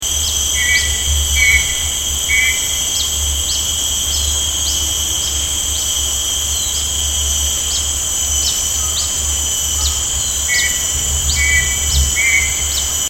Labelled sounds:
Greater Racket-tailed Drongo (Dicrurus paradiseus)
- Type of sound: call
- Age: adult
- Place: Singapore Botanic Gardens, Singapore
- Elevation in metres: 30
- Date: 2007-06-21 10:00
- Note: Recorded with Sony Minidisc recorder MZ-R700. Audio transferred to computer via an iMic and recorded in aiff format; normalized; later reprocessed to mp3